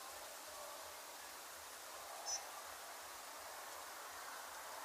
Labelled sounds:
Spotted Flycatcher (Muscicapa striata)
- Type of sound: nocturnal flight call
- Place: Pléhédel, Côtes-d'Armor, Bretagne, France
- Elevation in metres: 90
- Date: 2023-05-21 01:00